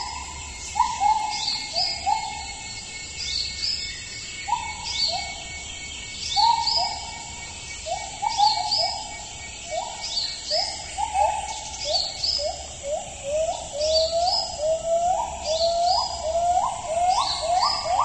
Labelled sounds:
Brown-throated Sunbird (Anthreptes malacensis)